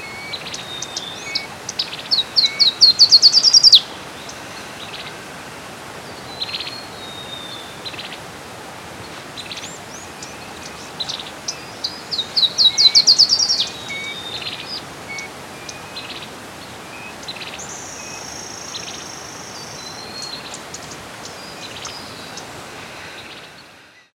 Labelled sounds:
Crowned Chat-Tyrant (Silvicultrix frontalis)
- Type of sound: song
- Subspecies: frontalis
- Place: Napo: above Oyacachi, Ecuador
- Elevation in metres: 3400
- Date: 1996-01-10 06:30